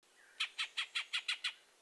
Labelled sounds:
Montserrat Oriole (Icterus oberi)
- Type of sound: alarm call
- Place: United Kingdom South Soufriere Hills, Montserrat, United Kingdom
- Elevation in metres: 550
- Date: 2012-04-25 13:45